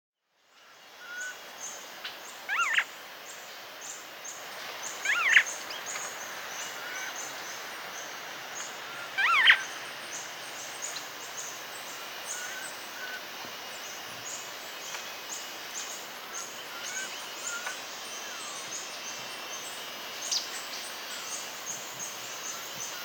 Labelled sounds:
Fasciated Antshrike (Cymbilaimus lineatus)
- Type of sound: call
- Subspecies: fasciatus
- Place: Panama Rainforest discovery center, Panama
- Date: 2015-02-25 12:00